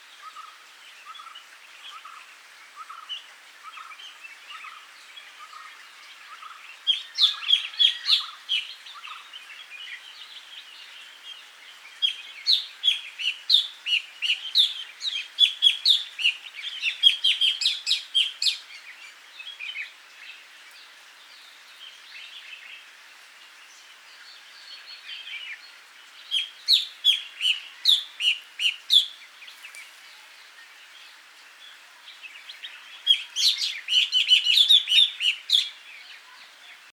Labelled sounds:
Square-tailed Bulbul (Hypsipetes ganeesa)
- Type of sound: song